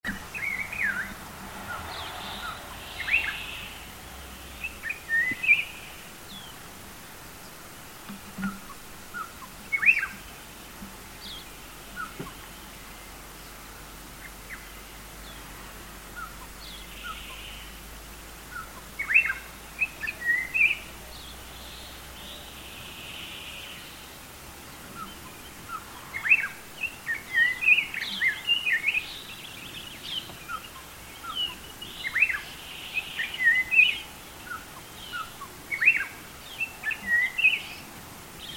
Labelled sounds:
Chorister Robin-Chat (Cossypha dichroa)
- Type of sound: mimicking other birds
- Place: Grahamstown, Western District, Eastern Cape, South Africa
- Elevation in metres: 440
- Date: 2015-11-13 16:30
- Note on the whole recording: Bird heard mimicking Black-headed Oriole, African Emerald Cuckoo and Black Cuckoo from thick vegetation near a stream